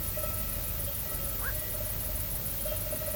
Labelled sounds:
Black-crowned Night Heron (Nycticorax nycticorax)
- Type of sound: nocturnal flight call
- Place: Sare, Pyrénées-Atlantiques, Nouvelle-Aquitaine, France
- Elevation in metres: 440
- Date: 2021-08-20 01:36